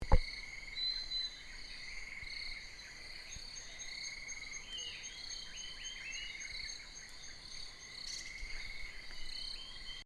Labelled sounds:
Green Hylia (Hylia prasina)
- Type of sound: call
- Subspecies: poensis
- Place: Gran Caldera de Luba (Acampamento Norte y Senderos), Equatorial Guinea
- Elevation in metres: 1100
- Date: 2016-01-27 07:00